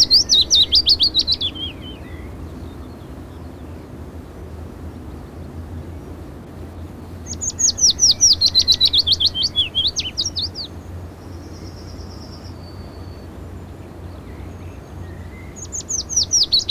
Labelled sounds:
Willow Warbler (Phylloscopus trochilus)
- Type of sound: song